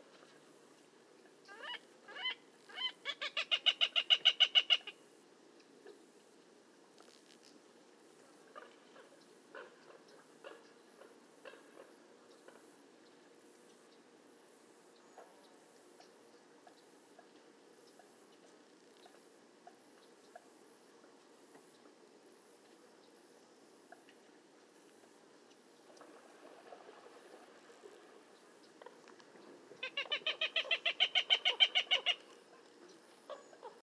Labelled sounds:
Cooper's Hawk (Accipiter cooperii)
- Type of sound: call